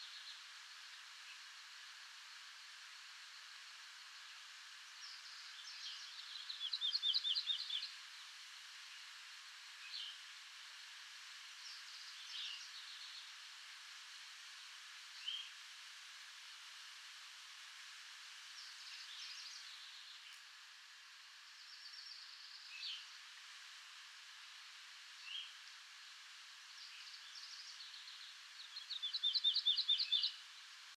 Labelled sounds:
Painted Whitestart (Myioborus pictus)
- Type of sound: song